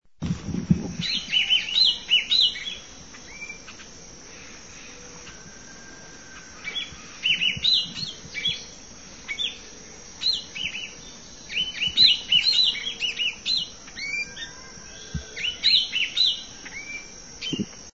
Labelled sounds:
Chopi Blackbird (Gnorimopsar chopi)
- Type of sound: song
- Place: river near Trinidad, Bolivia